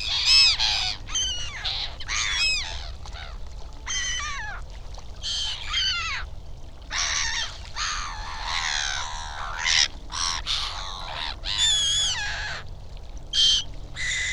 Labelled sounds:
Black-headed Gull (Chroicocephalus ridibundus)
- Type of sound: Different vocalizations